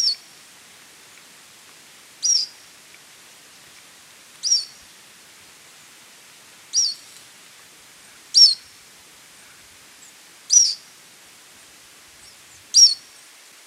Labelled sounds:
Black-throated Thistletail (Asthenes harterti)
- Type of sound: call